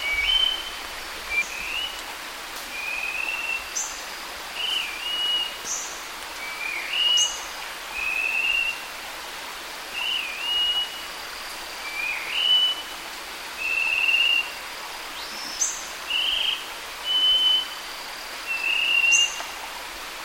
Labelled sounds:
Great Shortwing (Heinrichia calligyna)
- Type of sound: song